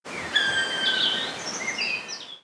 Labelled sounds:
Black Woodpecker (Dryocopus martius)
- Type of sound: call
- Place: Marval, Haute-Vienne, Nouvelle-Aquitaine, France
- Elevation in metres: 340
- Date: 2021-04-25 16:00
- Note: Old deciduous woodland